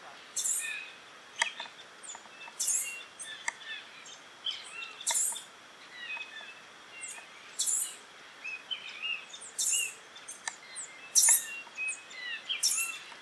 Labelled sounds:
Swallow Tanager (Tersina viridis)
- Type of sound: call
- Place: Itauçu, Fazenda Serrinha-Goiás, Brazil
- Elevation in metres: 850
- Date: 2022-07-07 8:07